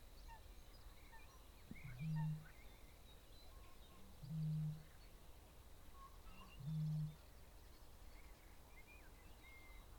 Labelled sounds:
Eurasian Bittern (Botaurus stellaris)
- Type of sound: song
- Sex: male
- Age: adult
- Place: Boismont, Somme, Hauts-de-France, France
- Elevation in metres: 0
- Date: 2020-04-16 20:49
- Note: Unclear localisation for conservation purpose. Ask me if needed